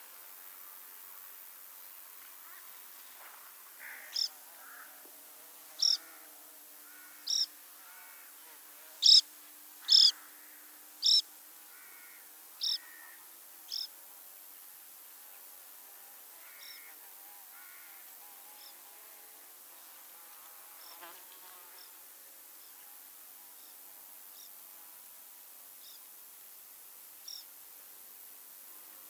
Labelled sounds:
Sand Martin (Riparia riparia)